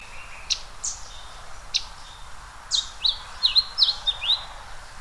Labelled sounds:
Orange-breasted Bunting (Passerina leclancherii)
- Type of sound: call, song
- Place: Tehuantepec, Oaxaca, Mexico
- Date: 2001-03-16 09:00
- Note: ID certainty 100%. (Archiv. tape 123 side A track 49 seq. A)